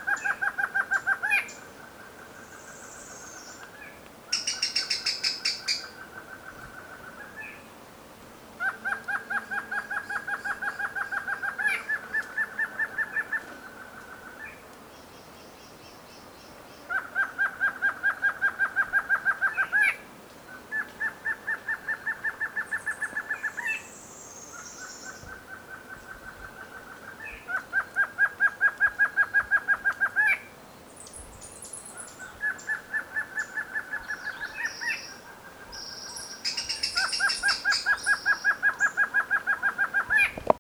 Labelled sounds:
Black-crowned Antshrike (Thamnophilus atrinucha)